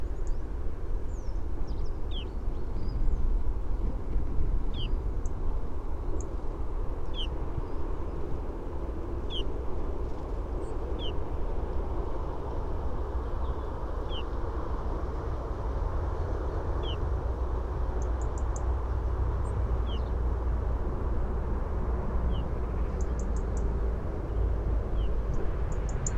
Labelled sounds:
Eurasian Bullfinch (Pyrrhula pyrrhula)
- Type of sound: flight call
- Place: Courtown, Wexford, County Wexford, Ireland
- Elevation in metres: 10
- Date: 2021-11-16 16:00